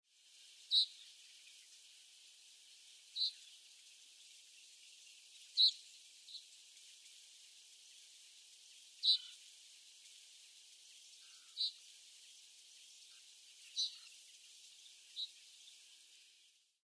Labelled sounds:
Common Reed Bunting (Emberiza schoeniclus)
- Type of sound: call
- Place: Raaphorstpolder, Wassenaar, ZH, Netherlands
- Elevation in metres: -0
- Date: 2011-03-04 10:15
- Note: Recording distance c 30 m. [52.127, 4.409]